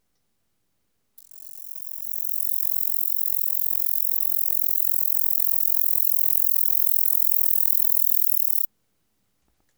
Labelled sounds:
Roesel’s Bush-cricket (Roeseliana roeselii)
- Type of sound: calling song
- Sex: male
- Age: adult
- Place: Susteren, near IJzerenbos, Netherlands
- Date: 1992-09-22
- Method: studio recording
- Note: op 0.15